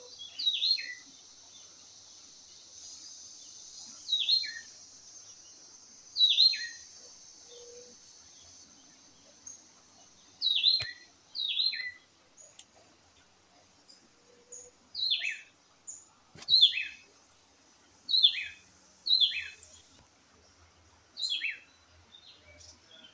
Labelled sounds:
Rufous-breasted Wren (Pheugopedius rutilus)
- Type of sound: song
- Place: El Valle de Antón, Coclé Province, Panama
- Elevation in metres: 600
- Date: 2022-07-19 08:45